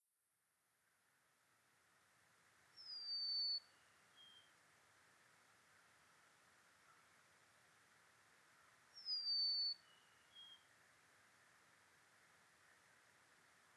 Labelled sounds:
Golden-crowned Sparrow (Zonotrichia atricapilla)
- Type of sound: song
- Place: Yukon, Unorganized (near Pelly Crossing), Yukon, Yukon Territory, Canada
- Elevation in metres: 1500
- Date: 2017-06-21 01:45
- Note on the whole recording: Filtered for wind. Countersinging 2:07 onwards